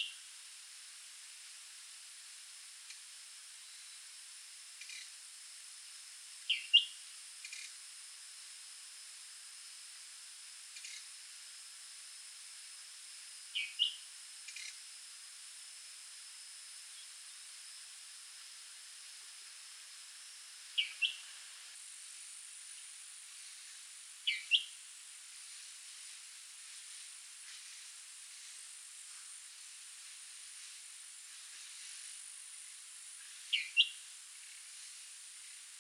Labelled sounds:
Dwarf Tyrant-Manakin (Tyranneutes stolzmanni)
- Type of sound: song